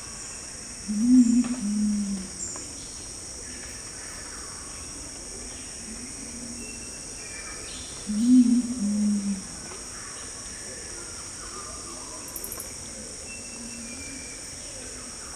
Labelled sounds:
Pinon's Imperial Pigeon (Ducula pinon)
- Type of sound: song